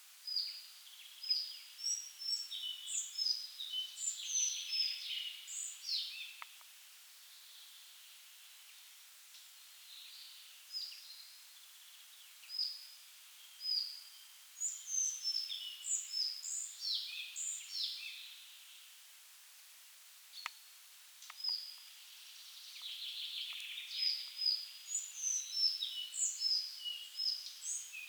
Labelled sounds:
Collared Flycatcher (Ficedula albicollis)